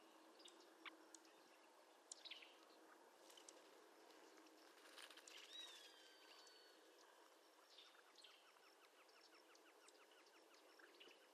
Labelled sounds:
Cassin's Kingbird (Tyrannus vociferans)